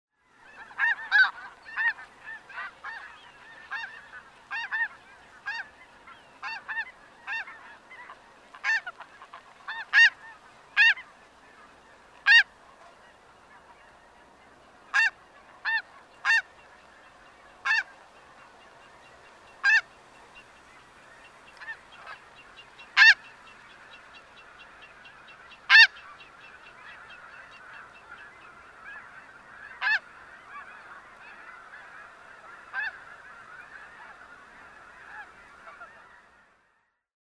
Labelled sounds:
Snow Goose (Anser caerulescens)
- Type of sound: flight call
- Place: Vendel Road, Salton Sea NWR, Brawley, Imperial County, California, United States
- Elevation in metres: -70
- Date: 2018-01-18 12:12